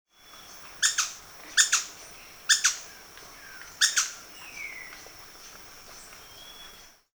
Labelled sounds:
Slaty-capped Flycatcher (Leptopogon superciliaris)
- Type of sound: song?
- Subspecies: superciliaris
- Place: Wildsumaco, 5km NW Guagua Sumaco, Napo, Ecuador
- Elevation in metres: 1450
- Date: 2011-02-11 7:40
- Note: In primary forest. Natural vocalization